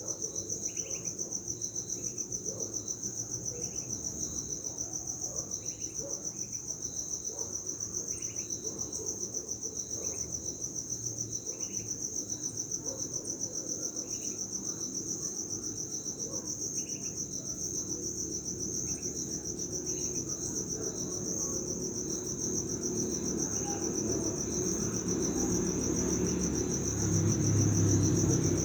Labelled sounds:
Upland Sandpiper (Bartramia longicauda)